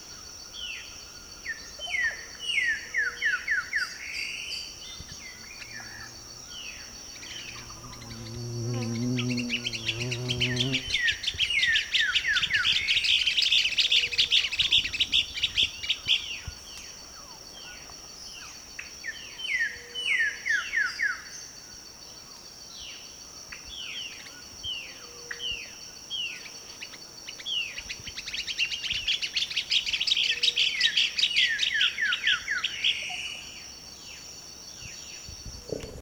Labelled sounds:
Yellow Tyrannulet (Capsiempis flaveola)